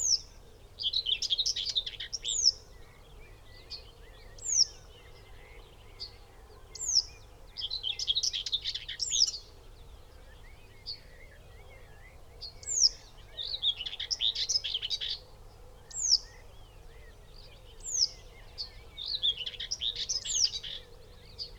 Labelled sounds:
Western Yellow Wagtail (Motacilla flava)